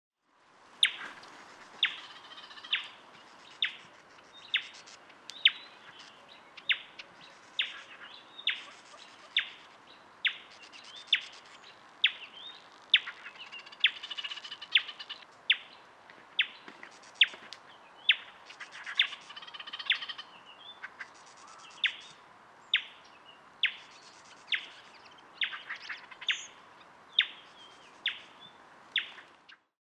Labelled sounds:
Grey Wren-Warbler (Calamonastes simplex)
- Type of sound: song
- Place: Dawa River, Ethiopia
- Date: 2015-12-14 10:00